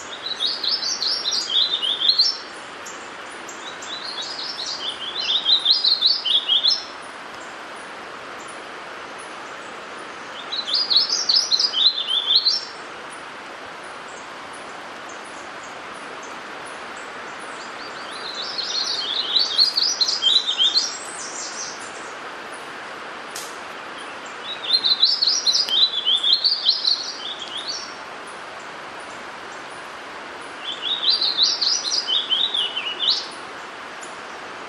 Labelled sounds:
Brown-capped Vireo (Vireo leucophrys)
- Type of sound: song